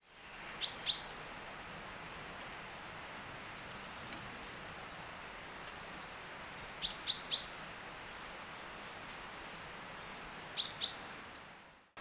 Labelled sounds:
Common Chaffinch (Fringilla coelebs)
- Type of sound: call
- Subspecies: coelebs
- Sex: male
- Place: Saint-Michel-de-Vax, Tarn, Occitanie, France
- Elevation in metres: 190
- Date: 2017-03-11 19:00
- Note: Same bird as XC383501